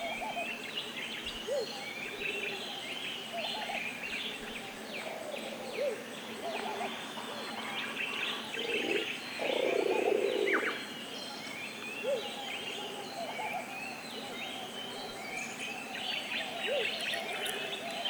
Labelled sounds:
White-backed Night Heron (Gorsachius leuconotus)
- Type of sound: song